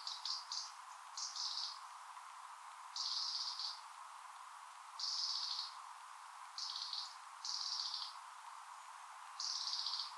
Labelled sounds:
Red-breasted Flycatcher (Ficedula parva)
- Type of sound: call